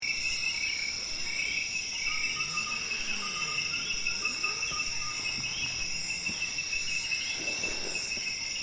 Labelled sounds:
Yellow-throated Nicator (Nicator vireo)
- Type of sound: call, song
- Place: Lobeke National Park, Petite savanna, Cameroon
- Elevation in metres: 420
- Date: 2019-03-14 05:30
- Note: Male heard on forest interior of evergreen seasonal rainforest, I speculate from understory?, He was very active during 5:45-6:00, doing well interspaced songs and calls. This is the first cut. Recoridng distance was probably 25 meters